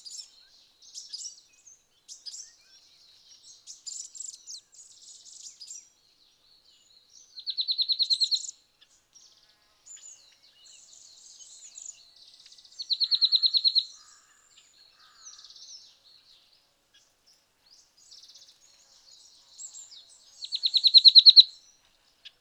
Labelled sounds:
White-tailed Nuthatch (Sitta himalayensis)
- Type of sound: call